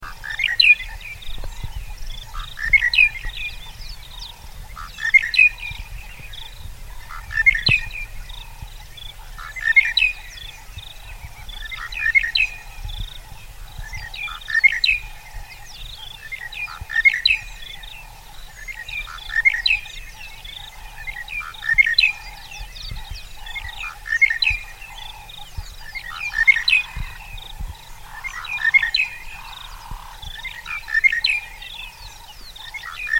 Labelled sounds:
Monotonous Lark (Mirafra passerina)
- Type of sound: song
- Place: Brits, Bojanala, North West, South Africa
- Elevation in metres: 950
- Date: 2014-11-30 06:30